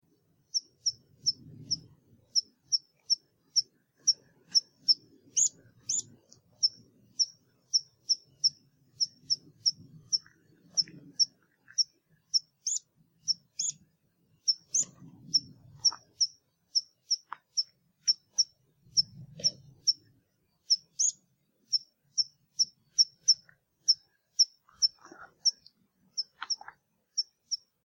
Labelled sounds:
Water Pipit (Anthus spinoletta)
- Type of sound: alarm call
- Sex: male
- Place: Incudine, Provincia di Brescia, Lombardia, Italy
- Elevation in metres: 2100
- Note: Verso d'allarme prima da posato poi in volo circolare sopra di me a 15m. circa ....... Approach of alarm first to be laid then in circular flight above me at 15m. about